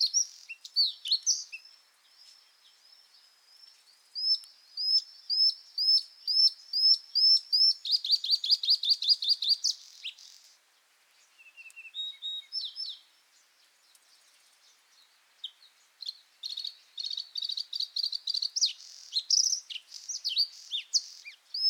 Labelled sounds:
Bluethroat (Luscinia svecica)
- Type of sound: song